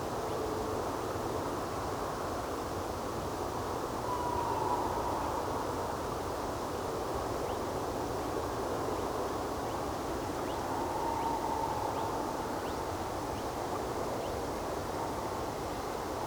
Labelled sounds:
Mandarin Duck (Aix galericulata)
- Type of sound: nocturnal flight call
- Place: Forêt de Sénart (near Montgeron), Essonne, Île-de-France, France
- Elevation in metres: 90
- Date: 2021-05-07 04:28